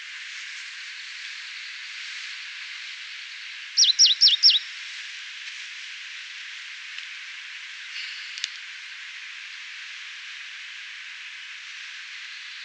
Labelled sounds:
Dusky Warbler (Phylloscopus fuscatus)
- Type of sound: song